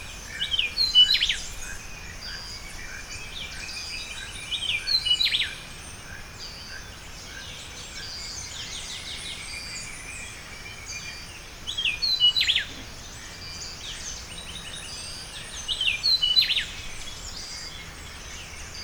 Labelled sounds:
Rufous-breasted Wren (Pheugopedius rutilus)
- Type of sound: song